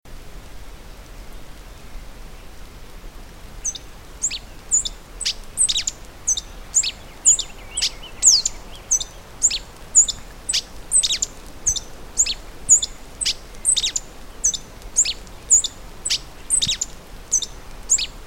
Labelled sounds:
Grey-throated Warbling Finch (Microspingus cabanisi)
- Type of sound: song
- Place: Bom Jardim da Serra, Santa Catarina, Brazil
- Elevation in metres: 1400
- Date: 2009-11-22